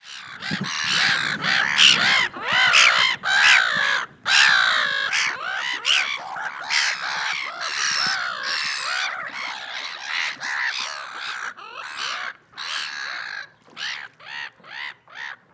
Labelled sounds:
Black-headed Gull (Chroicocephalus ridibundus)
- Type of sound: call
- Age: adult
- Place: Region Hannover (near Wunstorf), Niedersachsen, Germany
- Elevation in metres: 40
- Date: 2021-03-20 09:37
- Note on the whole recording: First three individuals fighting, than one's leaving